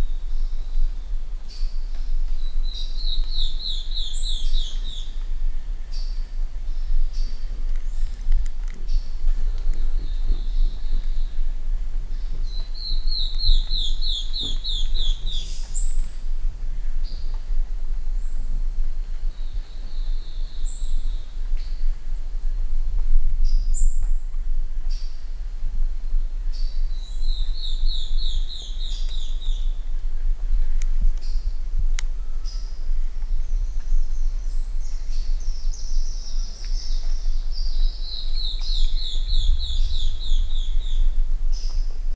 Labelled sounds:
Star-throated Antwren (Rhopias gularis)
- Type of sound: song